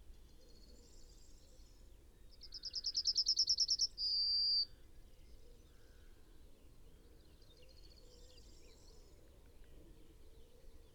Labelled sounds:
Yellowhammer (Emberiza citrinella)
- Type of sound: song